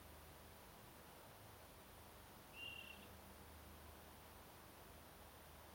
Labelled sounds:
Water Rail (Rallus aquaticus)
- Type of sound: flight call
- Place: Arnhem, Arnhem, Gelderland, Netherlands
- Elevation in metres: 10
- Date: 2015-04-11 02:30
- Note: Scrieeee-call